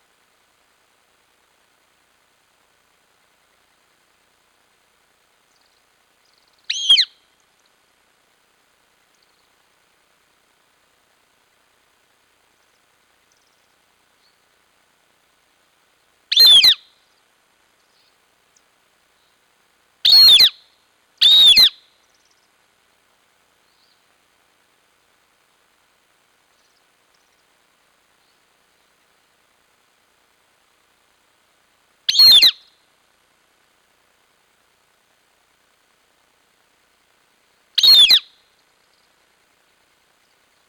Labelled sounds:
Hen Harrier (Circus cyaneus)
- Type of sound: call